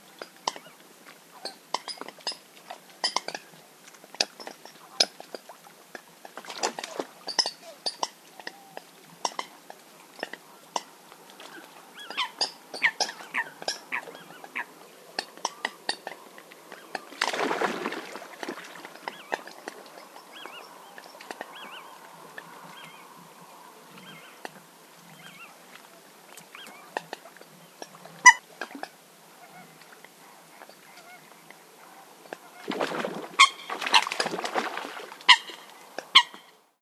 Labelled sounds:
Eurasian Coot (Fulica atra)
- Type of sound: call